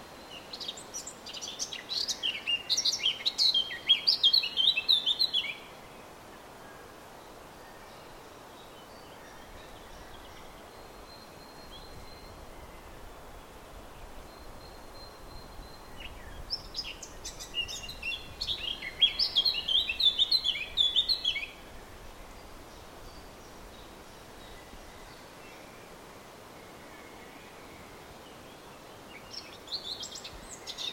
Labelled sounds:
Eurasian Blackcap (Sylvia atricapilla)